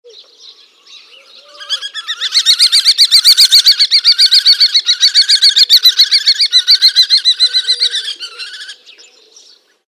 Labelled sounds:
Common Kestrel (Falco tinnunculus)
- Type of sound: call
- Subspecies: tinnunculus
- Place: Złaków Kościelny, łowicki, województwo łódzkie, Poland
- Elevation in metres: 90
- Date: 2015-03-08 12:40